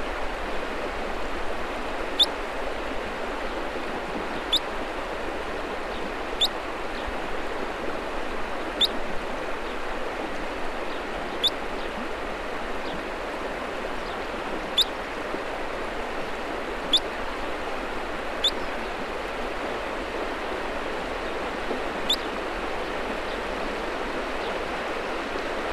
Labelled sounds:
Double-banded Plover (Charadrius bicinctus)
- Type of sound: alarm call